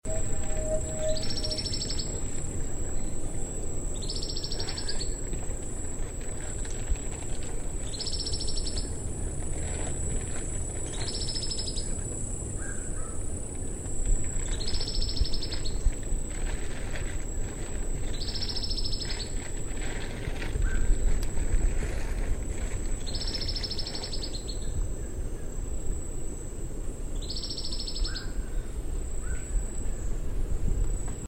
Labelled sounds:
Blue-crowned Manakin (Lepidothrix coronata)
- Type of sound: drumming, song
- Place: Colombia Bahía Solano, Choco, Colombia
- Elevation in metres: 20
- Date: 2012-11-22 08:30